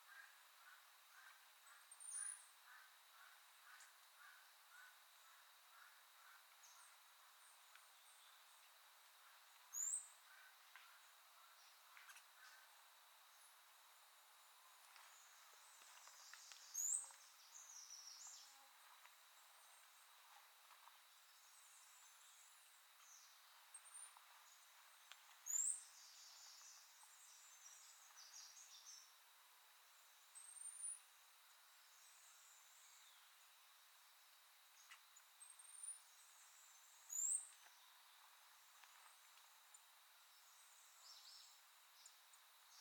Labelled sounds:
Orange-breasted Fruiteater (Pipreola jucunda)
- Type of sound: call